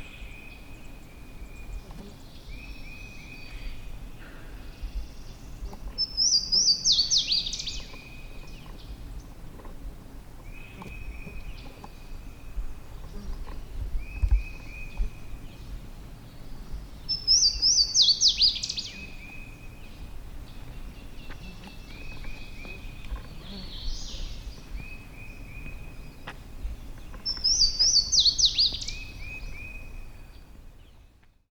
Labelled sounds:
Louisiana Waterthrush (Parkesia motacilla)
- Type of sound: song